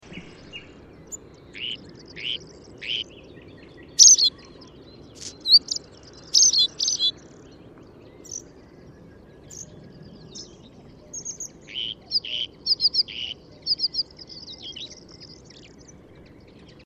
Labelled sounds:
Bluethroat (Luscinia svecica)
- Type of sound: song
- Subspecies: cyanecula
- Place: Kirschgartshausen, Mannheim, Germany
- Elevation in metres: 97
- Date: 2011-04-17 6:30
- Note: same bird as XC76063. Songflight. Last five seconds of the recording given from a fence post